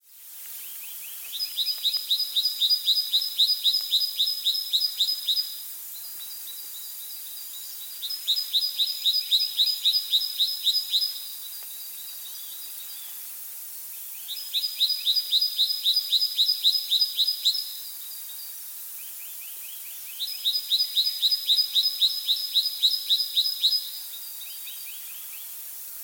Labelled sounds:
Great Tit (Parus major)
- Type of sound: song
- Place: Spielplatz Mühltalstraße, Heidelberg, Germany
- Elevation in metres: 200
- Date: 2020-03-21 11:09